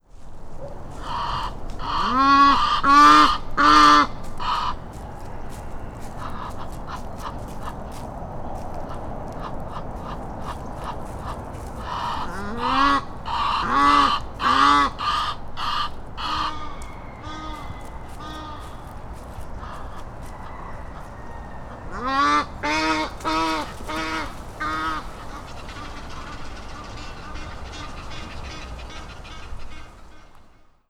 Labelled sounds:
Egyptian Goose (Alopochen aegyptiaca)
- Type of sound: alarm call, call
- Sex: female, male
- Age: adult
- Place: União das freguesias de Aldoar, Foz do Douro e Nevogilde (near Porto), Porto District, Porto District, Portugal
- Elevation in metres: 20
- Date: 2023-12-27 13:30
- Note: Initially, the female's call is harsh and short, and the male joins in with stronger, nasal and prolonged calls. In the end, it can be heard running and taking off